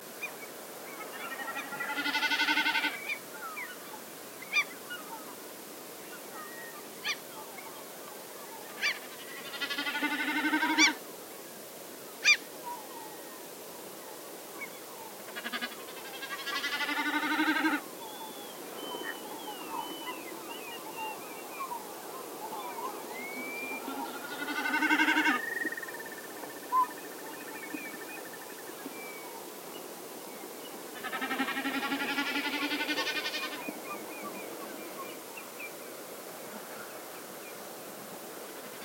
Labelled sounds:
Common Snipe (Gallinago gallinago)
- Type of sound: drumming, flight call
- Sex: male
- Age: adult
- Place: Slettnes wetland, Karlsøy, Troms, Norway
- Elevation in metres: 20
- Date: 2019-05-19 06:00
- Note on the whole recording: Wetland area, F4 Telinga